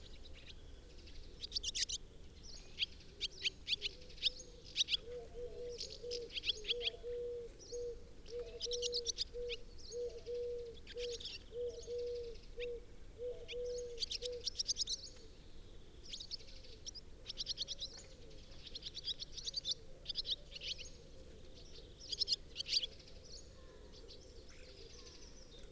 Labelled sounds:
Barn Swallow (Hirundo rustica)
- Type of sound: song
- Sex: male
- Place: Ryedale District (near Helperthorpe), North Yorkshire, England, United Kingdom
- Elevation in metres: 80
- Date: 2014-07-30 05:52